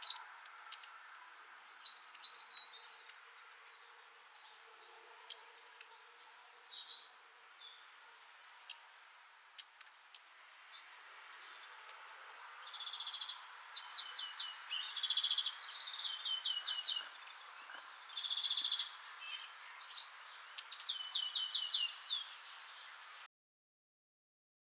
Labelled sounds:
Grey Wagtail (Motacilla cinerea)